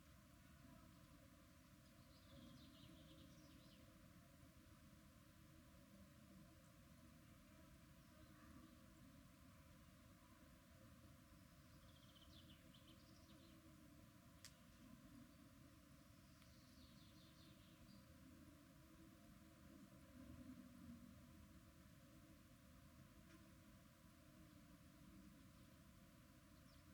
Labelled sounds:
Song Thrush (Turdus philomelos)